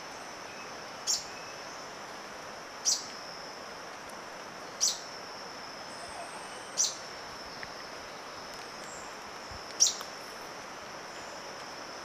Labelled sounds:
Tawny-throated Leaftosser (Sclerurus mexicanus)
- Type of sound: call